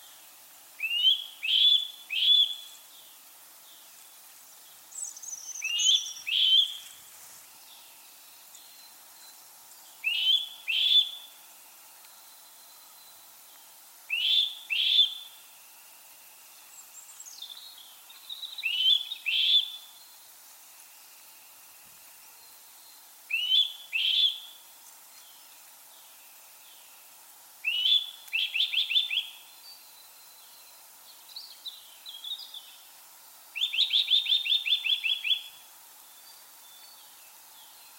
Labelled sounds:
Eurasian Nuthatch (Sitta europaea)
- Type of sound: call